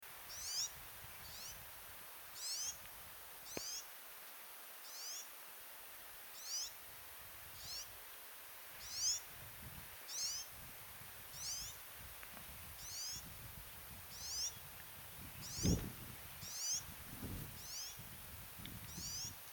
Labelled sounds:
European Serin (Serinus serinus)
- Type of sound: call
- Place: Las Hurdes (near Erías), Cáceres, Extremadura, Spain
- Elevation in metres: 650
- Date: 2022-06-26 10:30